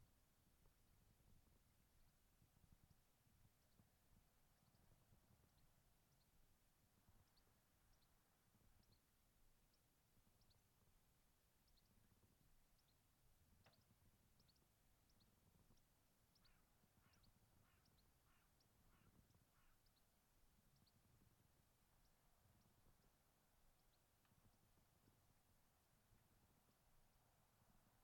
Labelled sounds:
European Goldfinch (Carduelis carduelis)
- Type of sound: flight call
- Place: Isle of Rum, Scotland, United Kingdom
- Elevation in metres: 10
- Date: 2021-03-15 10:26